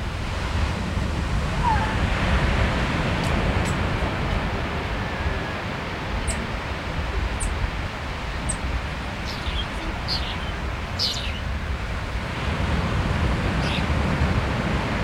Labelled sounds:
Small Ground Finch (Geospiza fuliginosa)